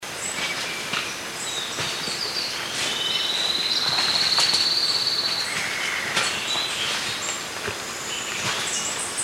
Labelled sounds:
Foothill Elaenia (Myiopagis olallai)
- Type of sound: song
- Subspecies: olallai
- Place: Napo: Napo Galeras, Ecuador
- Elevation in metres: 1175
- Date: 2005-04-04 10:18